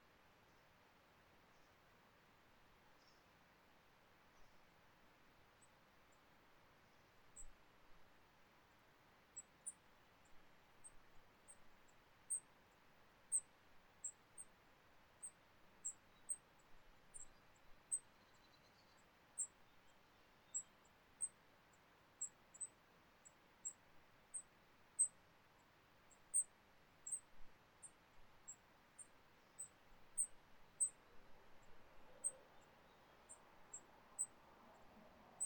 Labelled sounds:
Spotted Flycatcher (Muscicapa striata)
- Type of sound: begging call, call
- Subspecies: striata
- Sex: female, male
- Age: adult
- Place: Pallars Jussà (near La Torre de Cabdella), Lleida, Catalunya, Spain
- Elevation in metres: 900
- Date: 2020-07-25 08:00
- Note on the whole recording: Adults, near nest with youngs